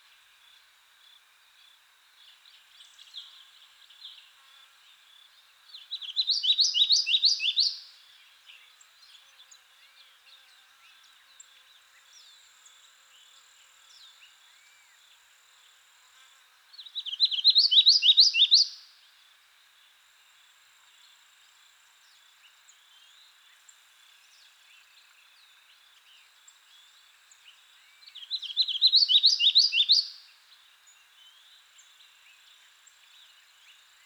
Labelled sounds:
Painted Whitestart (Myioborus pictus)
- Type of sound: song